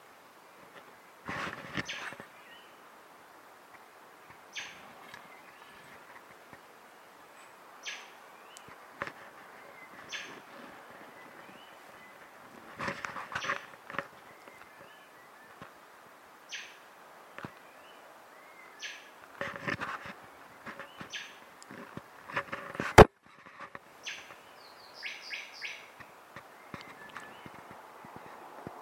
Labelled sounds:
Common Square-tailed Drongo (Dicrurus ludwigii)
- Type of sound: call
- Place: Swartbos, Magoebaskloof Hotel, Limpopo, South Africa
- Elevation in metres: 1400
- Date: 2017-10-20 06:00